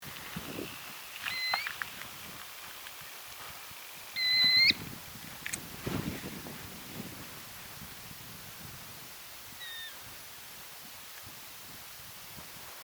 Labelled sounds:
Baird's Sandpiper (Calidris bairdii)
- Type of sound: call
- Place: R16-Strobel Plateau, Santa Cruz Province, Argentina
- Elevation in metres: 1000
- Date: 2019-02-02 21:00
- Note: About 30ft away in mudflats on edge of large lagoon. Same individual as XC470766